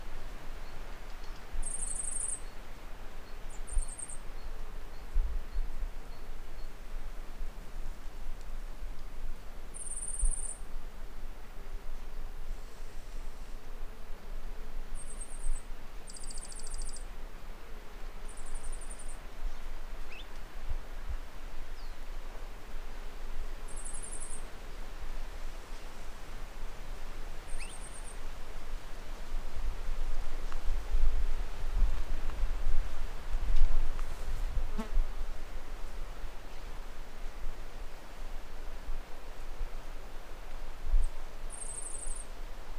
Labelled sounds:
Yellow-faced Grassquit (Tiaris olivaceus)
- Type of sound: song